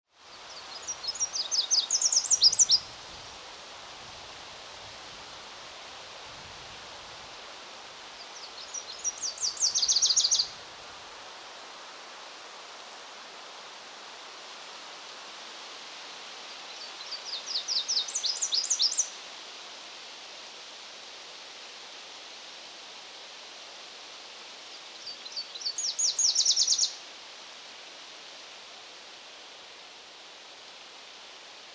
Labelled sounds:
Slate-throated Whitestart (Myioborus miniatus)
- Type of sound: song
- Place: Sra. Madre Occidental near Madera, Chihuahua, Mexico
- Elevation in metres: 2350
- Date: 2011-06-25 09:47